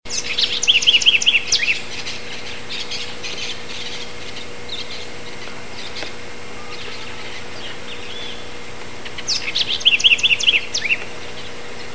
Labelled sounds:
House Wren (Troglodytes aedon)
- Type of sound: song
- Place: Brazil Hotel Donati, Itatiaia NP, Rio de Janeiro state, Brazil
- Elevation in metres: 950